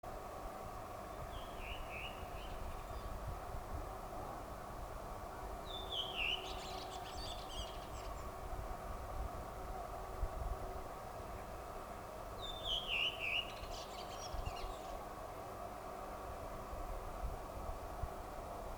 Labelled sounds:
Redwing (Turdus iliacus)
- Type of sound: song
- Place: Purovsky District, Yamalo-Nenets Autonomous Okrug, Russian Federation
- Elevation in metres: 120
- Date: 2018-06-09 22:00